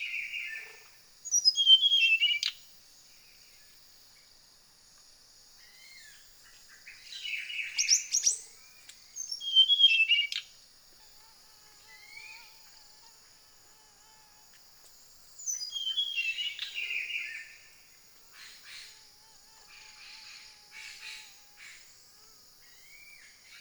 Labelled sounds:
Banggai Jungle Flycatcher (Cyornis pelingensis)
- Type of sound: song